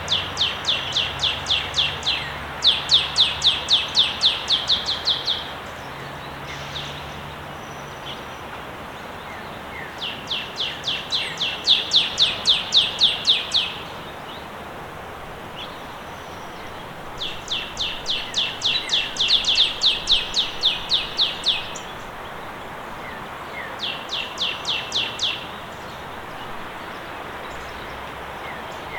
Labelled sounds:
Northern Cardinal (Cardinalis cardinalis)
- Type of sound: call